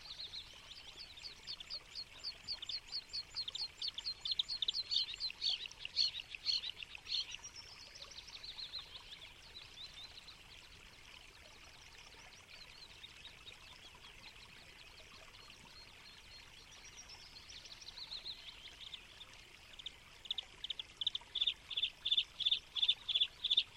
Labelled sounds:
Bluethroat (Luscinia svecica)
- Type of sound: song